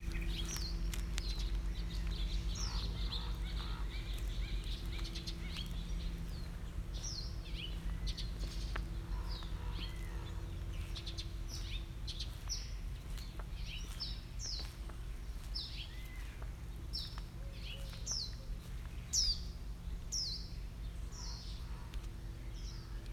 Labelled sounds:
Swinhoe's White-eye (Zosterops simplex)
- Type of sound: call, flight call
- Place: Avalon, Los Angeles County, California, United States
- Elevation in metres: 30
- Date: 2023-10-22 08:00